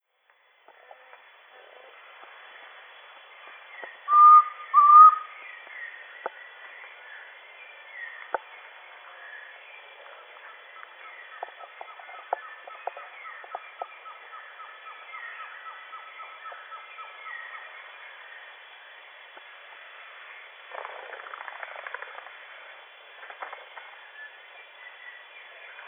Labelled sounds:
White-throated Antpitta (Grallaria albigula)
- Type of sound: song
- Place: Calilegua National Park, Jujuy, Argentina
- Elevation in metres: 850
- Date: 2017-11-16 09:00
- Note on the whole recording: High frequency cicadas filtered out